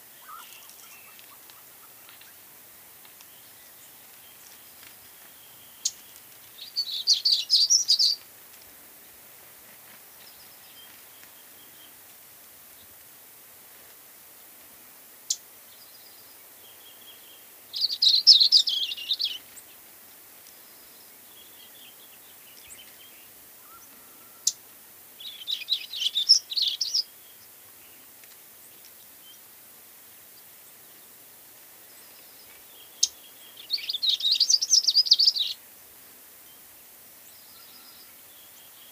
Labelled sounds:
Black-throated Grey Warbler (Setophaga nigrescens)